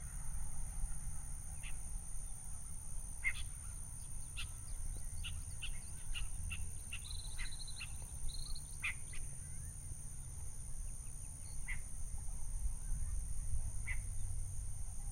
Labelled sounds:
Veracruz Wren (Campylorhynchus rufinucha)
- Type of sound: call
- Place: Chavarillo, Veracruz, Mexico
- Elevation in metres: 900
- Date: 2010-06-23 19:24